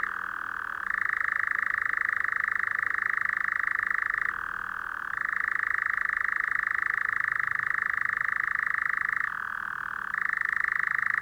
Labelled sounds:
European Nightjar (Caprimulgus europaeus)